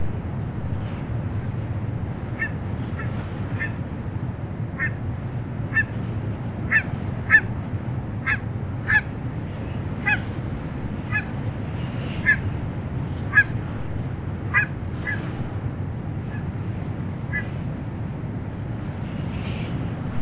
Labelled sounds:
Barnacle Goose (Branta leucopsis)
- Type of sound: flight call
- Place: Tory Island, County Donegal, County Donegal, Ireland
- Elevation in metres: 10
- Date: 2021-09-29 08:00